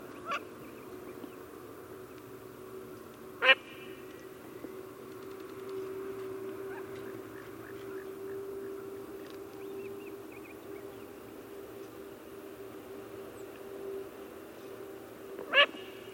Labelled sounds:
Andean Teal (Anas andium)
- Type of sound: call
- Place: PNN Sumapáz, laguna de Chisacá, Colombia
- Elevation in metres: 3700
- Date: 2017-01-18 08:00